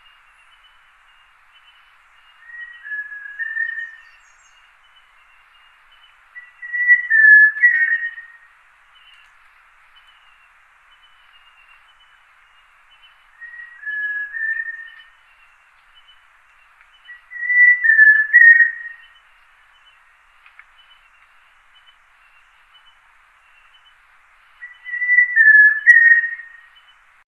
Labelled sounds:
Chestnut-crowned Antpitta (Grallaria ruficapilla)
- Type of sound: song